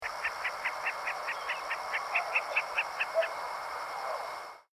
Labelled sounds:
Noble Snipe (Gallinago nobilis)
- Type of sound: call
- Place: Rogitama, Cundinamarca, Colombia
- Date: 2010-01-08 18:40